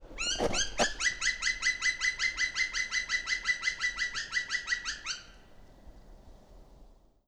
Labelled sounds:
Black Woodpecker (Dryocopus martius)
- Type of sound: song
- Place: Baggböle, Umeå, Västerbottens län, Sweden
- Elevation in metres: 10
- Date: 2019-03-27 12:30